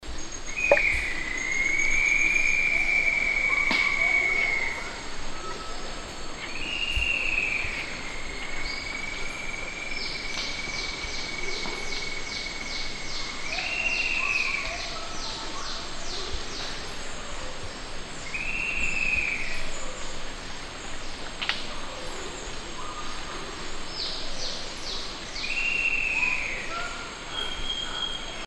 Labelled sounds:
Yellow-billed Kingfisher (Syma torotoro)
- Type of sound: song
- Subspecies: torotoro
- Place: Kiunga Km17 on road to Tabubil, Papua New Guinea
- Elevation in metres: 70
- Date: 2015-07-21 16:39